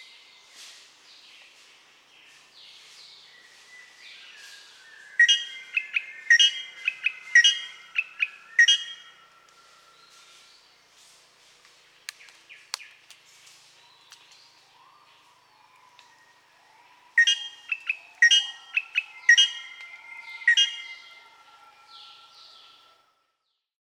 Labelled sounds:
Greater Racket-tailed Drongo (Dicrurus paradiseus)
- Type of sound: song